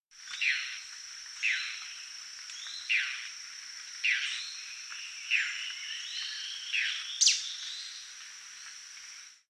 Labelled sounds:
Dusky-throated Antshrike (Thamnomanes ardesiacus)
- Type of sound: call
- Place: Pantiacolla Lodge, Madre de Dios, Peru
- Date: 2009-07-28 07:30
- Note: ID certainty 100%. (Archiv. tape 545 side A track 123 seq. A)